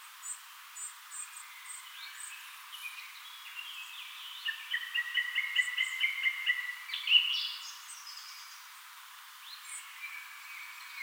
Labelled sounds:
Song Thrush (Turdus philomelos)